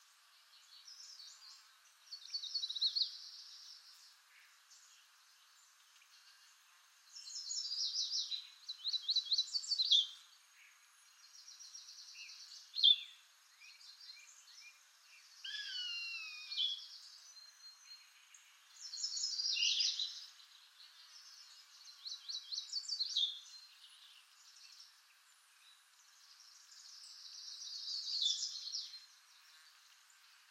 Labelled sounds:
Plumbeous Vireo (Vireo plumbeus)
- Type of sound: song